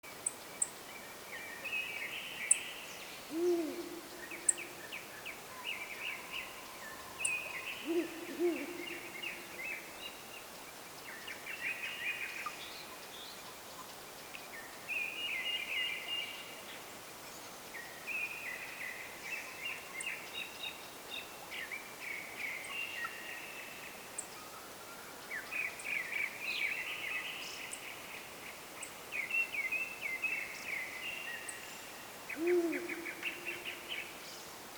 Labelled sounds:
Ural Owl (Strix uralensis)
- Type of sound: song
- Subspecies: nikolskii
- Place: Mikhaylovskiy rayon, Primorskiy kray, Russian Federation
- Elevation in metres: 260
- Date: 2015-04-24 20:00